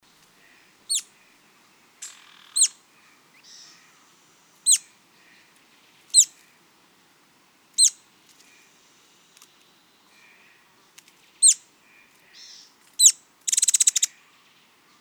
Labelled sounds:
Ferruginous Antbird (Drymophila ferruginea)
- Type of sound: ST3 modulated call, ST4 rattle
- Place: Intervales State Park. Carmo road, Brazil
- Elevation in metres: 800
- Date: 2002-08-13 09:02
- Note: Submontane forest with much bamboo